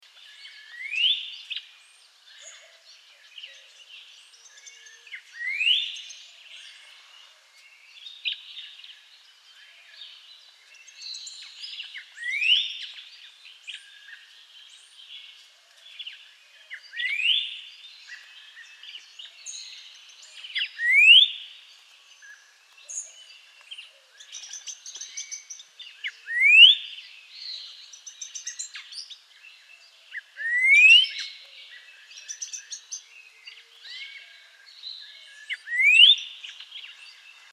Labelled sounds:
Cinnamon-bellied Saltator (Saltator grandis)
- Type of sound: duet
- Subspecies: vigorsii
- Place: Reserva Ecológica Sierra de San Juan--La Noria, Nayarit, Mexico
- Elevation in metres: 1300
- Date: 2019-04-26 07:21
- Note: partly a duet, with the mate giving the high tinkles